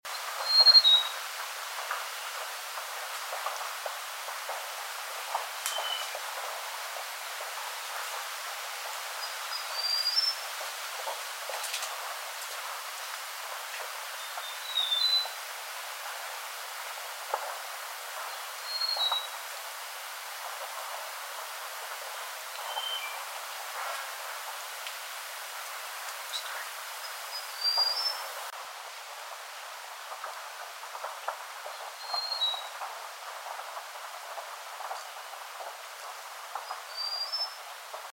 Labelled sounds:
Mountain Tailorbird (Phyllergates cucullatus)
- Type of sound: song
- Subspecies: philippinus
- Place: Luzon; Mt. Polis, Philippines
- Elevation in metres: 1900
- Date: 2010-04-12